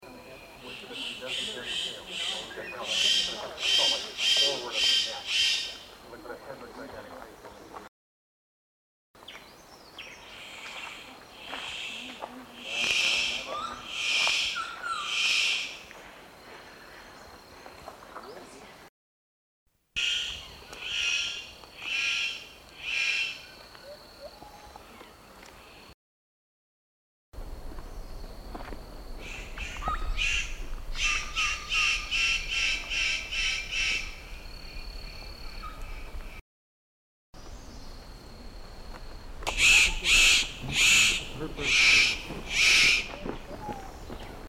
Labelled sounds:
Greater Lophorina (Lophorina superba)
- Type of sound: song
- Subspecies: superba
- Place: "Ambua Lodge" area, Southern Highlands Province, Papua New Guinea
- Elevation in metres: 1840
- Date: 1996-08-12 08:00
- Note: Reference: NG4: 43:50, 44:40-